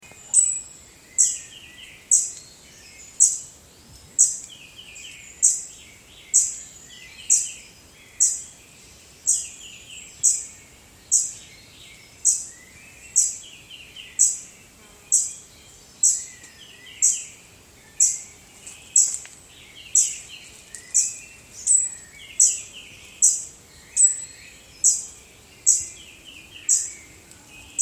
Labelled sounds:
Violet Sabrewing (Campylopterus hemileucurus)
- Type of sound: song
- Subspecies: hemileucurus
- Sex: male
- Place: Catemaco, Veracruz, Mexico
- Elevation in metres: 420
- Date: 2017-04-14 11:43
- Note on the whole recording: Same individual as XC412069